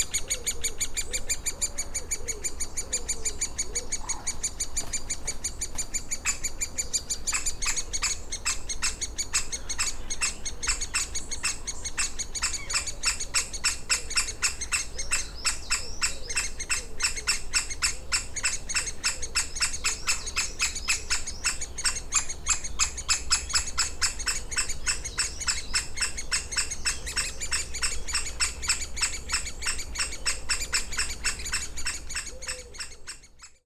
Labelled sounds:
Great Spotted Woodpecker (Dendrocopos major)
- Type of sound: begging call